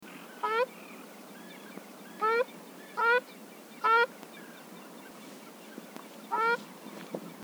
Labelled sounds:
Ruddy Shelduck (Tadorna ferruginea)
- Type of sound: flight call
- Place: UB Ponds (sewage works) Ulaanbaatar, Mongolia
- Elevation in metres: 1300
- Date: 2013-05-15 15:30